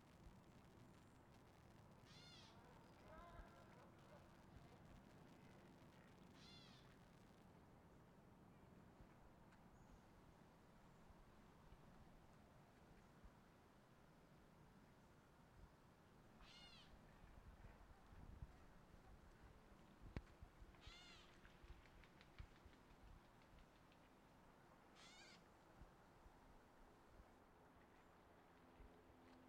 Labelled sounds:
Grey Catbird (Dumetella carolinensis)
- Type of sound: call